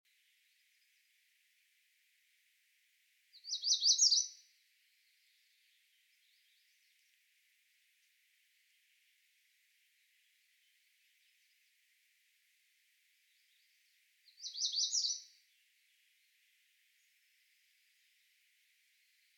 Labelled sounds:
Magnolia Warbler (Setophaga magnolia)
- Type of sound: song
- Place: Canoe Reach, Kinbasket Lake, British Columbia, Canada
- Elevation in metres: 750
- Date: 2014-06-03 08:00